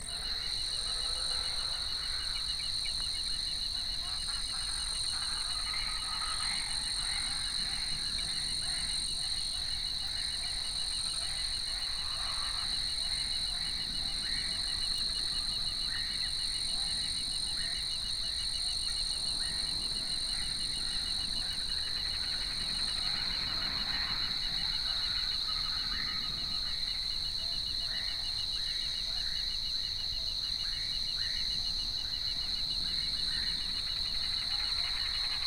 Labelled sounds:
South American Snipe (Gallinago paraguaiae)